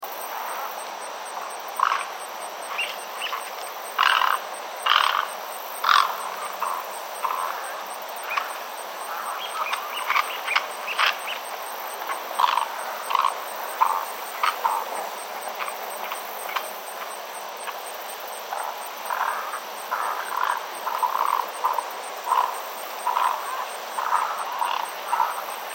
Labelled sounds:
Great Egret (Ardea alba)
- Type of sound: call
- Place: Brigantine, NJ, United States
- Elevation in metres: 0
- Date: 2010-09-01
- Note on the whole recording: several perched birds